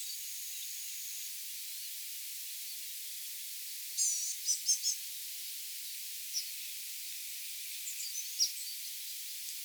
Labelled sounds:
Blue-grey Gnatcatcher (Polioptila caerulea)
- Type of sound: call
- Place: Tláhuac, Mexico City, Mexico
- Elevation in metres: 2200
- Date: 2020-09-02 07:30